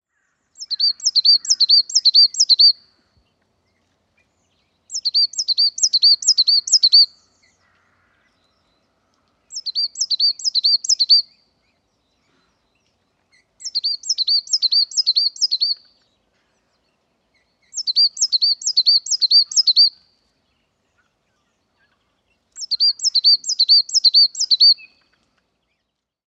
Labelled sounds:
Coal Tit (Periparus ater)
- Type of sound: song
- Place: Bådahällan, Umeå Municipality, Västerbotten County, Sweden
- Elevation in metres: 0
- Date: 2023-02-15 13:00